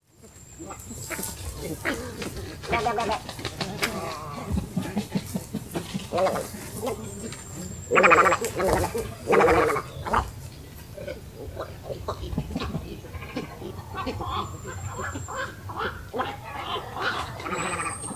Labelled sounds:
Little Egret (Egretta garzetta)
- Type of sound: call, mating calls on nest
- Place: Capodimonte, Province of Viterbo, Lazio, Italy
- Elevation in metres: 320
- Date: 2023-05-06 11:00